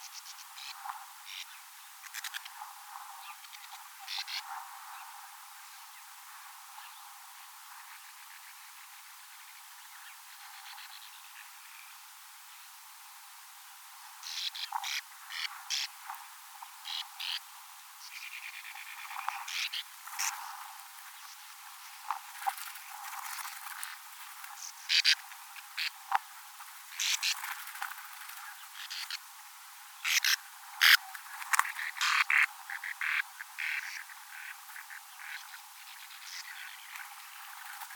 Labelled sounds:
Pale Martin (Riparia diluta)